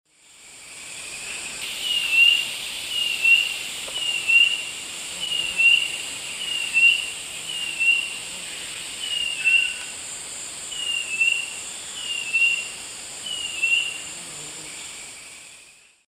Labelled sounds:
Cinereous Mourner (Laniocera hypopyrra)
- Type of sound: song
- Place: Orellana: 'Yuturi Lodge', s-bank Río Napo, Ecuador
- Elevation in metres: 220